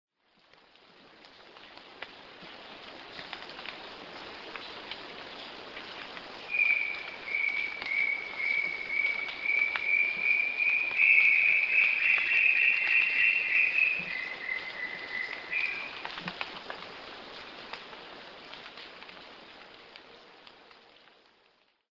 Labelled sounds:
Brown Tinamou (Crypturellus obsoletus)
- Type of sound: song
- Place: APA Capivari Monos, São Paulo, SP, Brazil
- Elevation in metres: 760
- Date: 2008-11-16 07:30